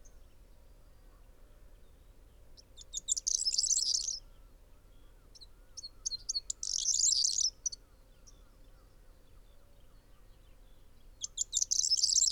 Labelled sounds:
Corn Bunting (Emberiza calandra)